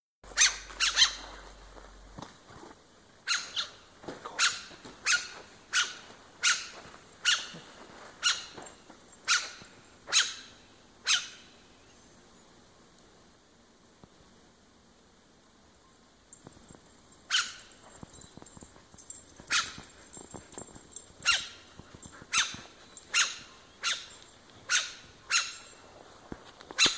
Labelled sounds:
Black-throated Magpie-Jay (Calocitta colliei)
- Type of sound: call
- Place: Minas Nuevas, Álamos, Sonora, Mexico
- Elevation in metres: 480
- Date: 2015-12-22 07:30